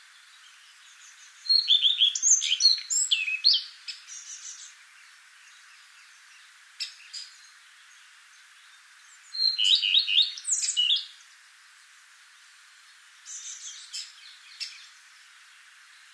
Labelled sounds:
Common Redstart (Phoenicurus phoenicurus)
- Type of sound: Song